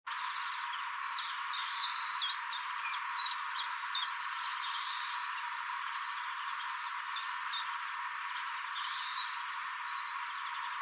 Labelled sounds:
Common Chiffchaff (Phylloscopus collybita)
- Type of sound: subsong
- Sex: male
- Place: corredor del guadaíra, sevilla, andalucía, Spain
- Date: 2015-03-07
- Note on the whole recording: Migratory male singing and calling with trri trri calls. Filtered by my friend Jesús López. River with many trees and principally tamarix. Subcanto de un macho que luego realiza llamadas de cortejo. Filtrado por mi amigo Jesús López. Un arroyo con algunos árboles variados, hábitat bastante degradado en los alrededores pero con un buen tarajal